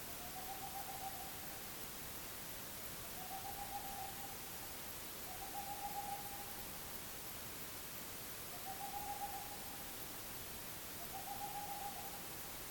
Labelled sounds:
Boreal Owl (Aegolius funereus)